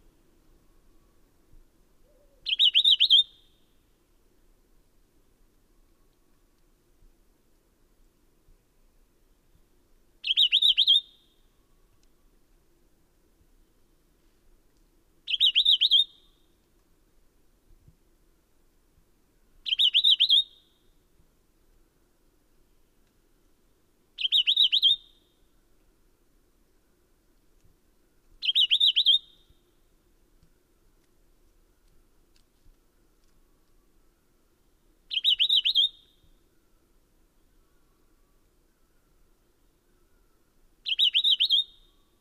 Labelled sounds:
Mishmi Wren-Babbler (Spelaeornis badeigularis)
- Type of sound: song